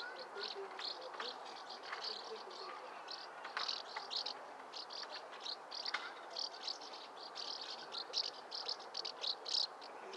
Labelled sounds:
Common House Martin (Delichon urbicum)
- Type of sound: flight call